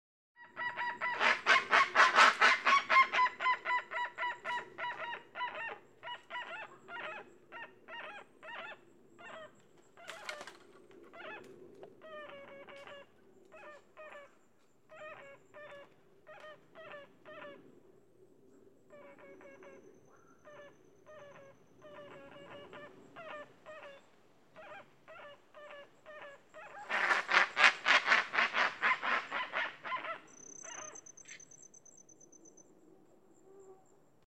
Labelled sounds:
White-browed Guan (Penelope jacucaca)
- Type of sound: alarm call, song
- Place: Aiuaba, Ceará, Brazil
- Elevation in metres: 440
- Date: 2018-07-28 18:00
- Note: Registro de espécie ameaçada de extinção gravada na Estação Ecológica de Aiuaba sob a licença Sisbio nº 58248 em projeto da Associação de Pesquisa e Preservação de Ecossistemas Aquáticos financiado pela Fundação Grupo Boticário de Proteção à Natureza, acompanhado por Rafael G. Becker e Eric A. A. Alexandre. Vegetação ciliar de caatinga, onde o bando se empoleirava no dossel florestal ao crepúsculo, certamente para dormir, sendo atraído por emissão de som previamente gravado. Consta o ruído de uma aeronave